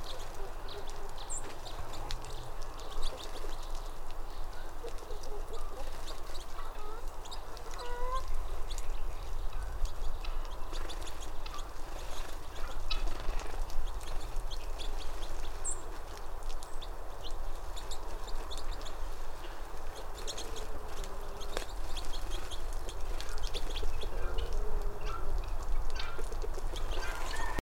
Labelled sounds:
Red Crossbill (Loxia curvirostra)